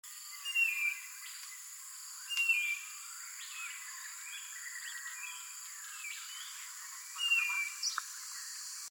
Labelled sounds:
Silver-breasted Broadbill (Serilophus lunatus)
- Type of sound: call
- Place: Kaeng Krachan National Park, Thailand
- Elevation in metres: 300
- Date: 2017-03-14 17:00